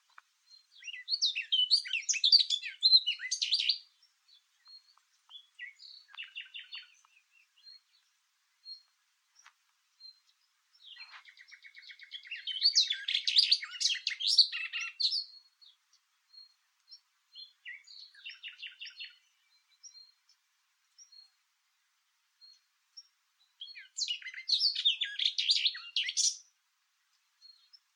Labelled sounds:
Barred Warbler (Curruca nisoria)
- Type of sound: song
- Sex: male
- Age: adult
- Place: Beravci, Općina Velika Kopanica, Brodsko-posavska županija, Croatia
- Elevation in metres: 80
- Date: 2021-05-06 11:30